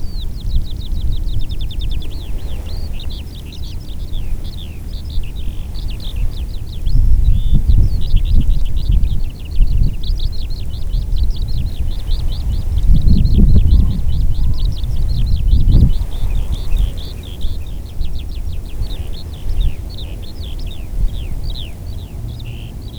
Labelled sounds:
Eurasian Skylark (Alauda arvensis)
- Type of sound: song